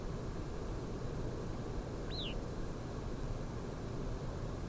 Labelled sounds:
Grey-cheeked Thrush (Catharus minimus)
- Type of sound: nocturnal flight call
- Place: Cavan-Monaghan (near Millbrook), Peterborough County, Ontario, Canada
- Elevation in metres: 240
- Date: 2021-09-16 05:00